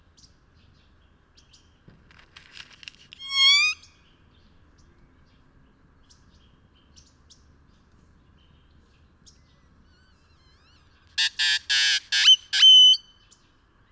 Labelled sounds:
Great-tailed Grackle (Quiscalus mexicanus)
- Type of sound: call, song
- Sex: male
- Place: Lomas de Bezares Miguel Hidalgo Mexico city, Mexico
- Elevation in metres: 2500
- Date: 2018-01-07 08:00
- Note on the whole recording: wildtronics mono amplified DR05 after minute 1 a female arrive in the tree